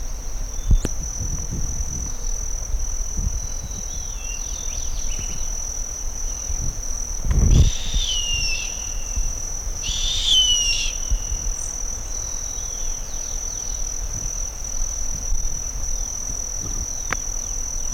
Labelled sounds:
Grey-backed Hawk (Pseudastur occidentalis)
- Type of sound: call